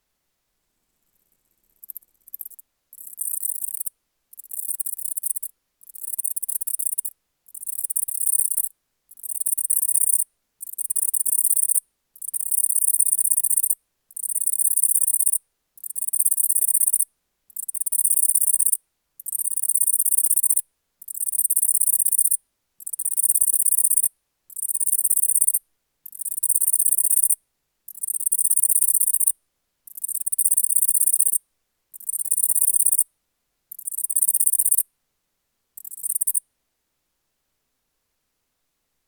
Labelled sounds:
Tenerife Green Bush-cricket (Calliphona koenigi)
- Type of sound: calling song
- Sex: male
- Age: adult
- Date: 2015-08-13
- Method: studio recording
- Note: original filename: Calliphonakoenigi2015_05 Calliphona05 Plastik.wav, in 10x10x10cm-cage